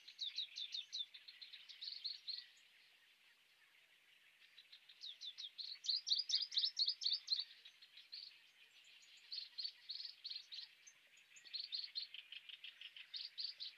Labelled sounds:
Black-browed Reed Warbler (Acrocephalus bistrigiceps)
- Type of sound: song